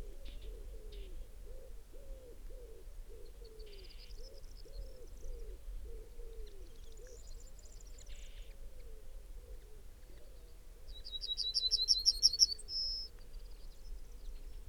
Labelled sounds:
Yellowhammer (Emberiza citrinella)